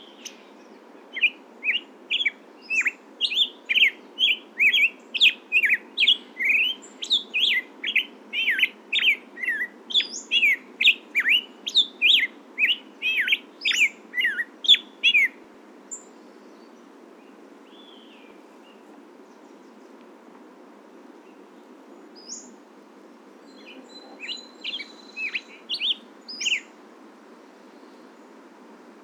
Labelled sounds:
Black-headed Grosbeak (Pheucticus melanocephalus)
- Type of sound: song